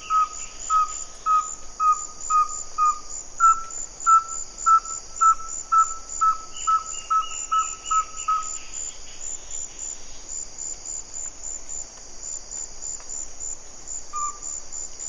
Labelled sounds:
Rusty-belted Tapaculo (Liosceles thoracicus)